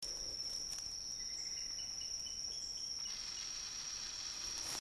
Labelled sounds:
Scale-crested Pygmy Tyrant (Lophotriccus pileatus)
- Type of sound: Song
- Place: Santa Cecilia, Serrania de San Lucas, Colombia
- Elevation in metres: 1550
- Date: 2010-01-08 09:00
- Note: Species seen and netted at this site